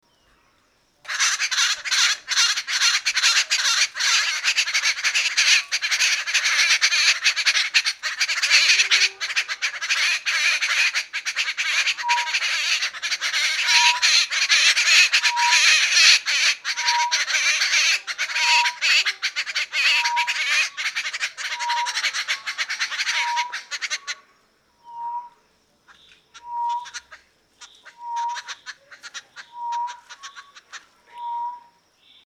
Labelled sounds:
White-rumped Babbler (Turdoides leucopygia)
- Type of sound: call
- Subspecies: lacuum
- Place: Debre Libanos Monastery, Ethiopia
- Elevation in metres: 3000
- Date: 2014-12-19 14:00
- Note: calls from at least three birds moving high in dense juniper woodland on a rocky slope